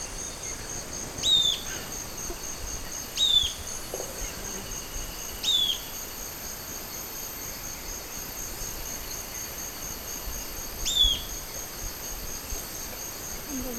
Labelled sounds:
Zimmer's Flatbill (Tolmomyias assimilis)
- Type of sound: song
- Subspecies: paraensis
- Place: Novo Repartimento, Pará, Brazil
- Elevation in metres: 130
- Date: 2018-01-22 08:30